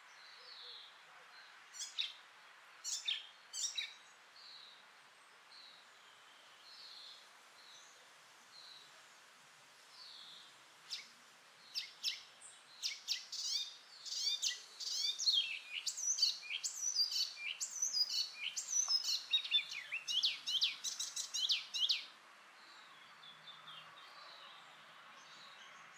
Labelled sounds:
Icterine Warbler (Hippolais icterina)
- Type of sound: song